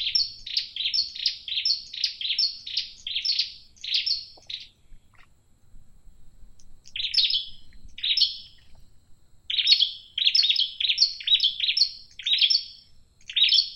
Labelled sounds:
Ashy Tailorbird (Orthotomus ruficeps)
- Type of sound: song